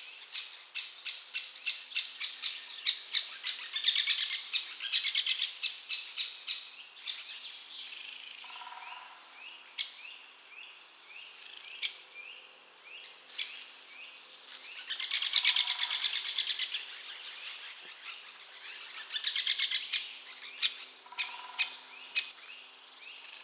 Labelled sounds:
Great Spotted Woodpecker (Dendrocopos major)